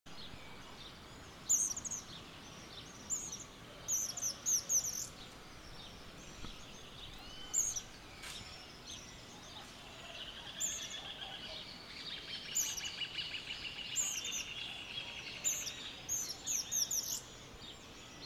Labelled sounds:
Variegated Flycatcher (Empidonomus varius)
- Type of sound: song
- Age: adult
- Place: Foz do Iguaçu, Foz do Iguaçu, Paraná, Brazil
- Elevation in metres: 180
- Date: 2020-10-05 06:02